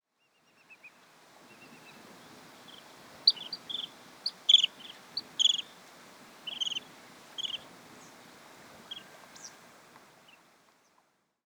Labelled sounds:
Lesser Sand Plover (Charadrius mongolus)
- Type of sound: call, flight call
- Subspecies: mongolus
- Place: Jiuduansha Wetland National Nature Reserve, Shanghai, China
- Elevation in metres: 0
- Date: 2023-09-08 14:33